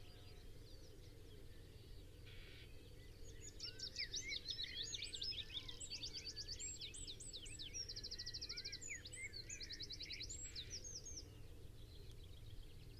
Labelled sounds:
Willow Warbler (Phylloscopus trochilus)
- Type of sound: song